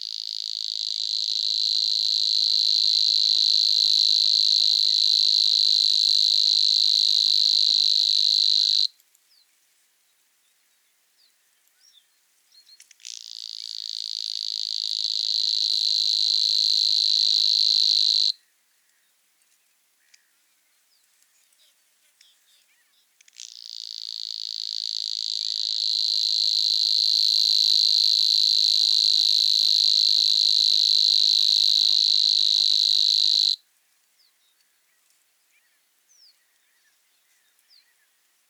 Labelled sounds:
Savi's Warbler (Locustella luscinioides)
- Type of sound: song